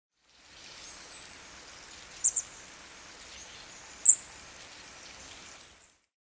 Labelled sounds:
Chestnut-backed Chickadee (Poecile rufescens)
- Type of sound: call
- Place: Patrick Point State Park, Humboldt County, California, United States
- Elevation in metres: 100
- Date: 2017-01-28 09:36